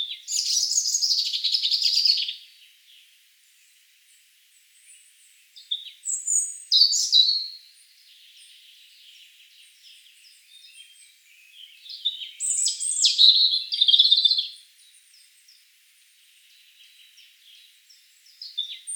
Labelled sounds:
European Robin (Erithacus rubecula)
- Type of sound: song